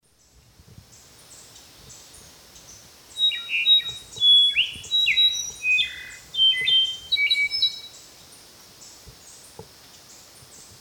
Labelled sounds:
Slate-colored Solitaire (Myadestes unicolor)
- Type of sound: song
- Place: Nicaragua Reserva El Jaguar, Jinotega, Nicaragua
- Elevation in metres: 1300
- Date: 2011-03-31